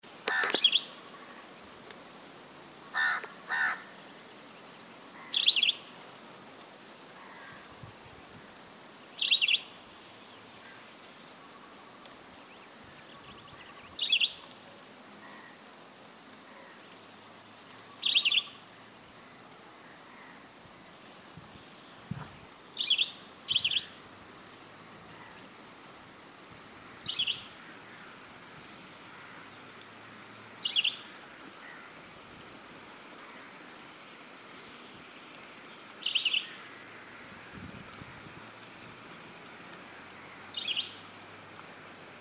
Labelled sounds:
Sombre Greenbul (Andropadus importunus)
- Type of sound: song
- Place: Michamvi Kae, Kati, Unguja South Region, Tanzania
- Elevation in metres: 10
- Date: 2019-10-02 16:00